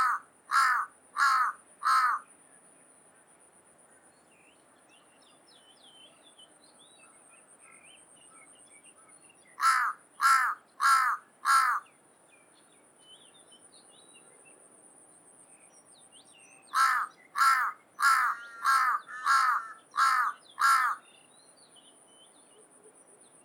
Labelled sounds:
Large-billed Crow (Corvus macrorhynchos)
- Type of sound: call